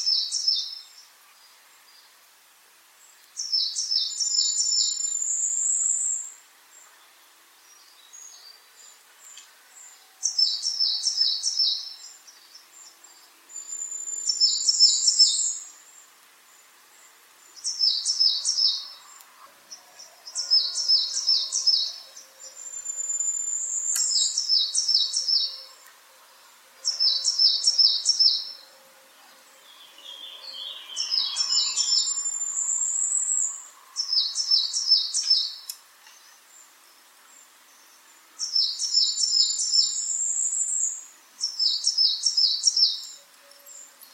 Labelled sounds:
Coal Tit (Periparus ater)
- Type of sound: song